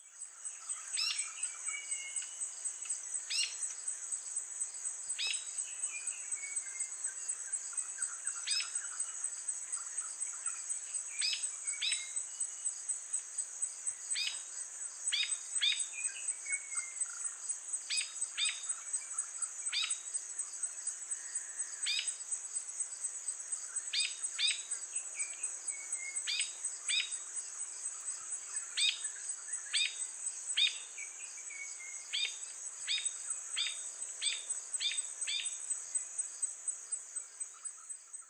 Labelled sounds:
Grey-backed Camaroptera (Camaroptera brevicaudata)
- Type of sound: call
- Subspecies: brevicaudata
- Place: Mpak, Ziguinchor, Casamance, Senegal
- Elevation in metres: 30
- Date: 2019-07-06 07:45